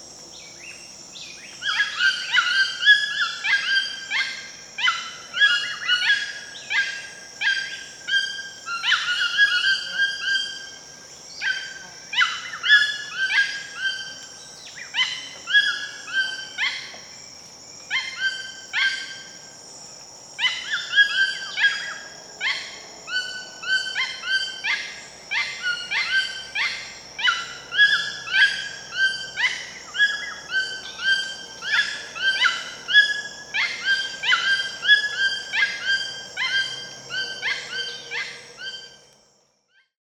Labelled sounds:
White-throated Toucan (Ramphastos tucanus)
- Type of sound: canto